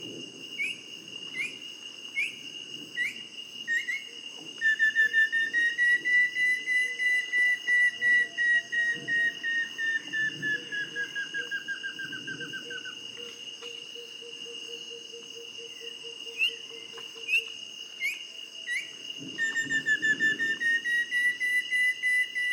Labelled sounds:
Chocolate-backed Kingfisher (Halcyon badia)
- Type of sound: song